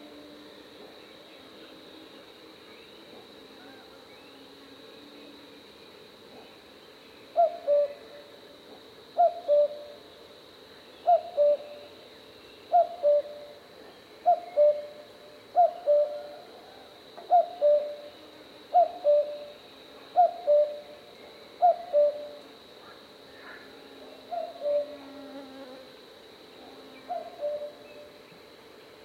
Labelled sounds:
Common Cuckoo (Cuculus canorus)
- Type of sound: song